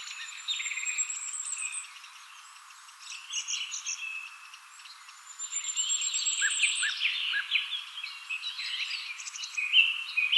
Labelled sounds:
Common Firecrest (Regulus ignicapilla)
- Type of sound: call